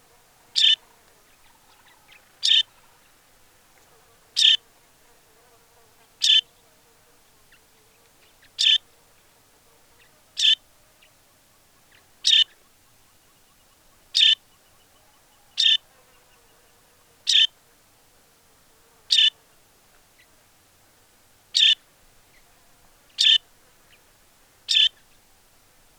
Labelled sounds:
Great Grey Shrike (Lanius excubitor)
- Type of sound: song